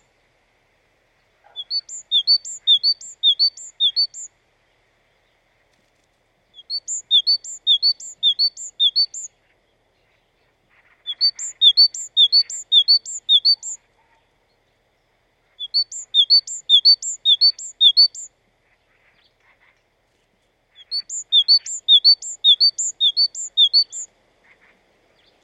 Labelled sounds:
Great Tit (Parus major)
- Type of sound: song